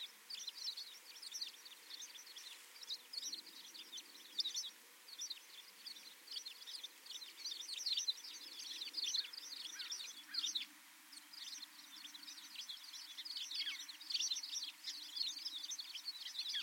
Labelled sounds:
American Tree Sparrow (Spizelloides arborea)